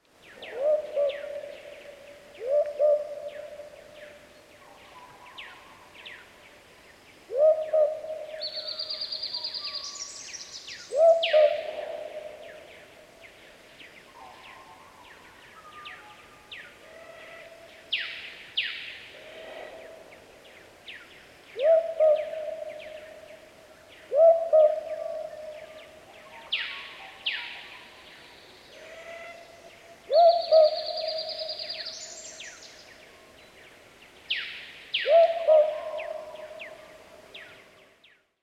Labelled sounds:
Australian Boobook (Ninox boobook)
- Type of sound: call, song
- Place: Dunn's Swamp, near Rylstone, NSW, Australia
- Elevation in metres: 650
- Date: 2014-11-04 08:30
- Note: Typical song with a few braying calls